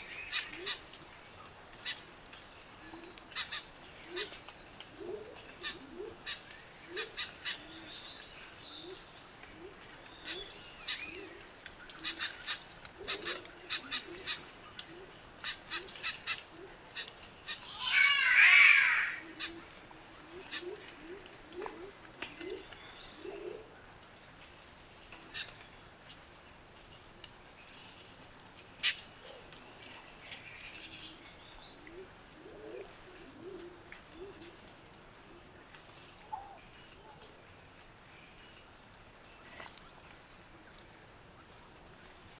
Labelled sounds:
Pale-yellow Robin (Tregellasia capito)
- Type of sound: call
- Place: Mt. Lewis, Julatten, Queensland, Australia
- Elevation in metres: 1000
- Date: 2016-01-01 07:30
- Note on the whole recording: calls from a fledged juvenile bird, given from a perch at mid-height in tall rainforest